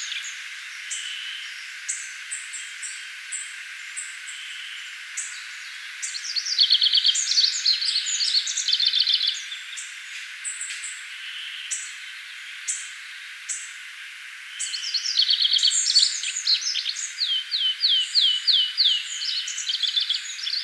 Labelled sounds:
Olive-backed Pipit (Anthus hodgsoni)
- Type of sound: song